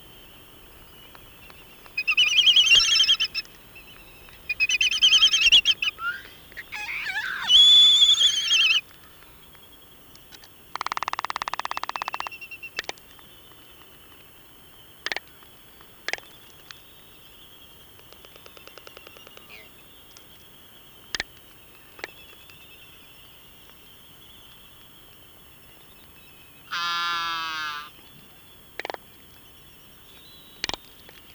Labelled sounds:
Laysan Albatross (Phoebastria immutabilis)
- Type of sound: call